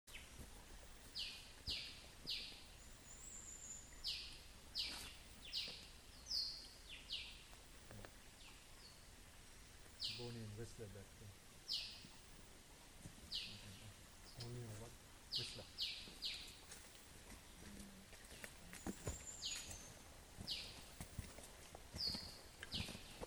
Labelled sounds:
Bornean Whistler (Pachycephala hypoxantha)
- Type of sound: call
- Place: Silau Silau trail, Mount Kinabalu, Sabah, Borneo, Malaysia
- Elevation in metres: 1500
- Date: 2009-06-28 15:52
- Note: calls, often one note